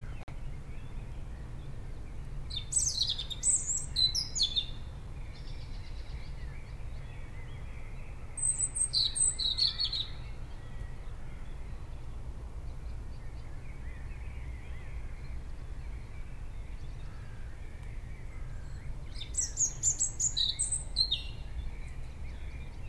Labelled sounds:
European Robin (Erithacus rubecula)
- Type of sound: song
- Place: Tiergarten (near Königs Wusterhausen), Brandenburg, Germany
- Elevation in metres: 60
- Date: 2014-02-23 07:10